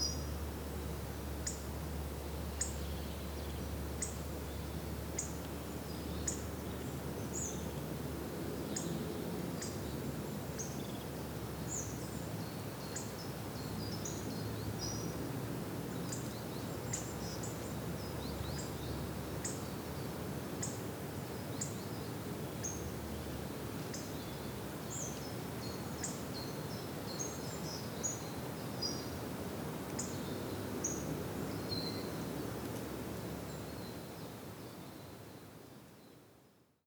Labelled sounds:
Hawfinch (Coccothraustes coccothraustes)
- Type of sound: song